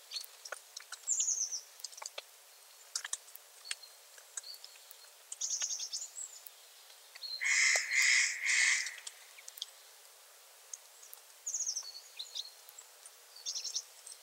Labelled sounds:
Spotted Nutcracker (Nucifraga caryocatactes)
- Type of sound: call